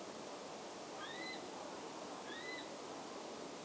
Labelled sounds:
Little Grebe (Tachybaptus ruficollis)
- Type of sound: flight call, nocturnal flight call
- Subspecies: ruficollis
- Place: Knott End-on-Sea, Fylde, Lancashire, England, United Kingdom
- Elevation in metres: 0
- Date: 2018-04-20 22:11